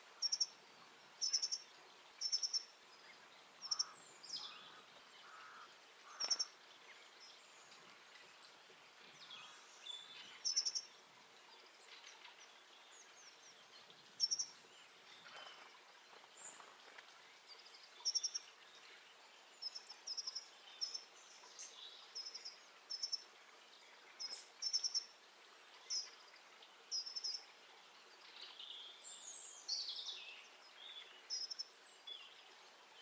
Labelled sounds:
Dunnock (Prunella modularis)
- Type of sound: call
- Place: Underhill Farm, Peak National Park, Staffordshire, England, United Kingdom
- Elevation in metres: 340
- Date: 2017-11-01 08:00
- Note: CONTACT CALL